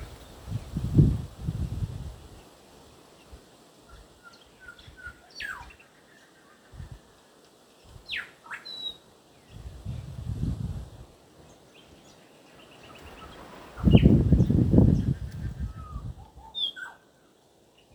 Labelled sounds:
Grey Shrikethrush (Colluricincla harmonica)
- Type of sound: song